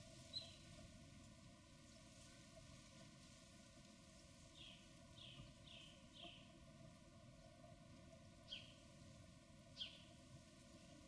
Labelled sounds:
House Sparrow (Passer domesticus)